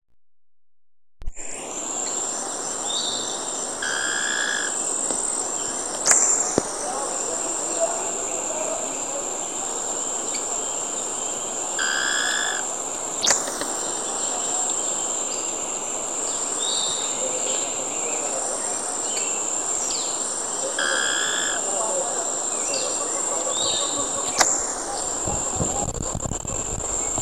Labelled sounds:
Northern Bentbill (Oncostoma cinereigulare)
- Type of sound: song
- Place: Bosque del Rio Tigre Lodge, Osa Peninsula, Costa Rica
- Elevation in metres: 130
- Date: 2011-03-07 08:00